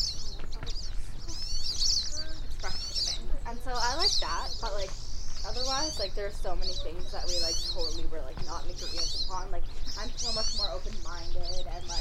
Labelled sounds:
Pine Siskin (Spinus pinus)